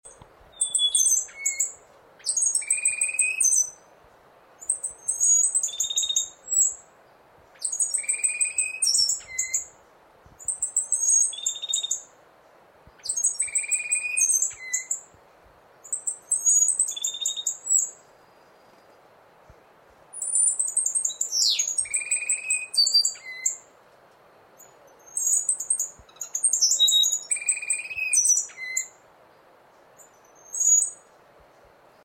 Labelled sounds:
White-striped Warbler (Myiothlypis leucophrys)
- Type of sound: song
- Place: Emas National Park, Goias state, Brazil
- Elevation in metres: 900
- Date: 2009-05-03